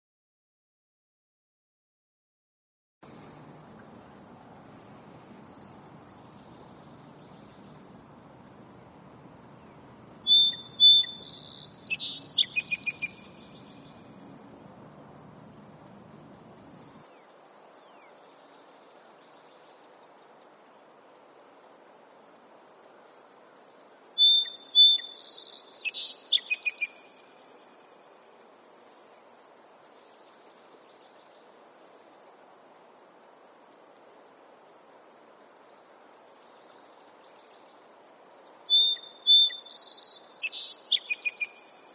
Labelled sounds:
Song Sparrow (Melospiza melodia)
- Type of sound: song
- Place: Jamestown, Chautauqua County, New York, United States
- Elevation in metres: 460
- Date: 2020-07-02 05:30